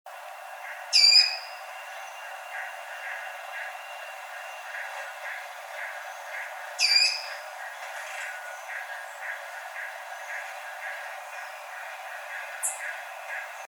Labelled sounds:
Brown-banded Antpitta (Grallaria milleri)
- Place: Rio Blanco Reserve. Manizales. Caldas, Colombia
- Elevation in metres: 2500
- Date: 2011-01-28 08:00